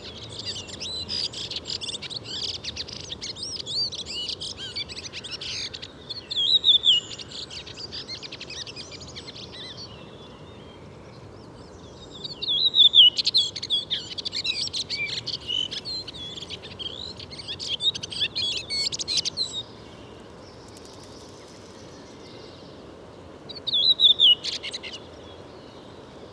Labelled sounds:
Redwing (Turdus iliacus)
- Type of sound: song